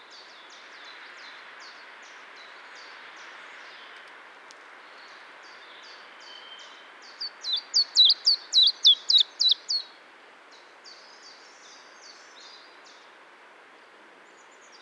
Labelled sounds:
Willow Warbler (Phylloscopus trochilus)